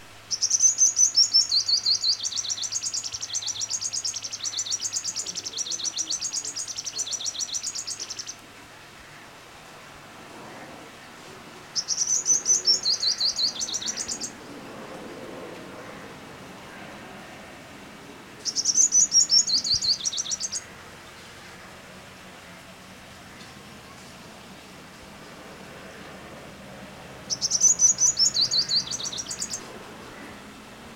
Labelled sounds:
Purple Sunbird (Cinnyris asiaticus)
- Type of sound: song
- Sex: male
- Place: Rann Riders, India
- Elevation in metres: 30
- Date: 2012-02-25 12:00
- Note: One male in gardens at resort